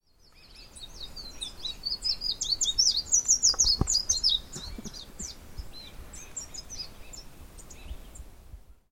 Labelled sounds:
Golden-fronted Whitestart (Myioborus ornatus)
- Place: El Encano, Pasto, Narino, Colombia
- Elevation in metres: 2900
- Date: 2022-12-13 16:30